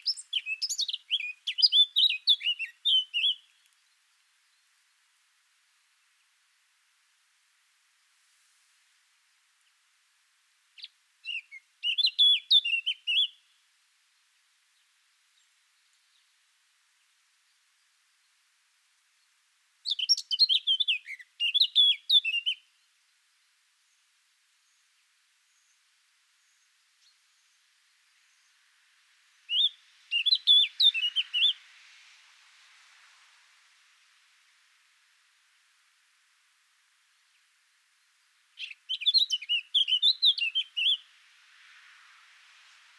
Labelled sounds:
Eurasian Blackcap (Sylvia atricapilla)
- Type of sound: song